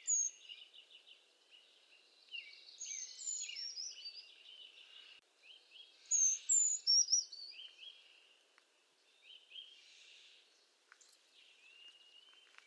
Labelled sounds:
Brown Creeper (Certhia americana)